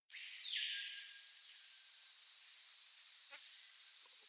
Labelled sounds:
White-throated Manakin (Corapipo gutturalis)
- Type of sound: song
- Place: Roura, sentier du Molokoï, French Guiana
- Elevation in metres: 110
- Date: 2017-07-27 15:30